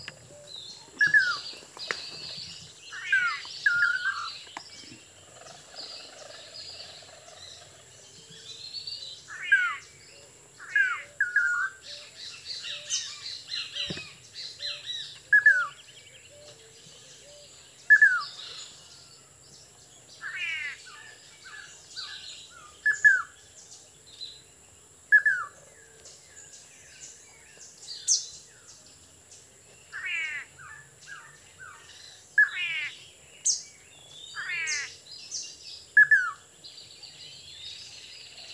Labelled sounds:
Lance-tailed Manakin (Chiroxiphia lanceolata)
- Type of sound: call, song
- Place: Piedras, Tolima, Colombia
- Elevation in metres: 600
- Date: 2020-12-13 10:25